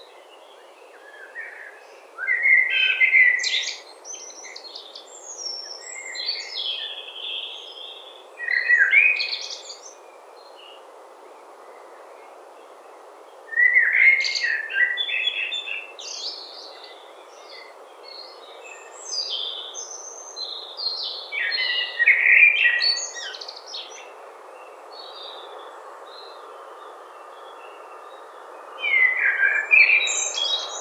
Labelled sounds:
Common Blackbird (Turdus merula)
- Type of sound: song